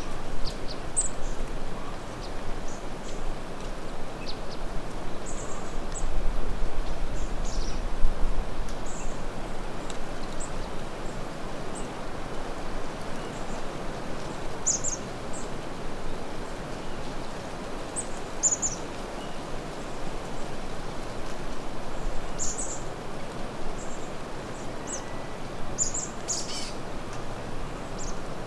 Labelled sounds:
Chestnut-backed Chickadee (Poecile rufescens)
- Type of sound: Recorded on a Marantz PMD661 recorder using a Sennheiser ME66 microphone. playback-used:no